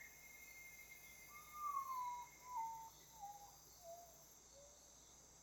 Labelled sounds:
Common Potoo (Nyctibius griseus)
- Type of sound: song
- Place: Talari Lodge, Costa Rica
- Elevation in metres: 700
- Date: 2019-03-08 18:00